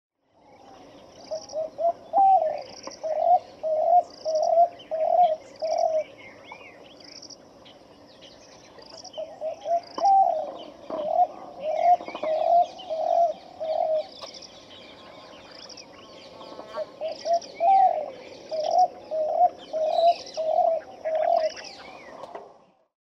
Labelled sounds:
Spotted Dove (Spilopelia chinensis)
- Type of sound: song
- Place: Bundala Ramsar Wetland, Sri Lanka
- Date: 2016-03-27 7:00